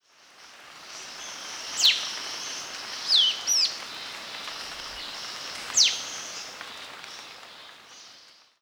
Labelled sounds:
Mountain Bulbul (Ixos mcclellandii)
- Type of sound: song
- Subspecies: peracensis
- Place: Telecom loop. Fraser's Hill (Bukit Fraser), Pahang, Malaysia
- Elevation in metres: 1300
- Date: 2017-01-22 10:39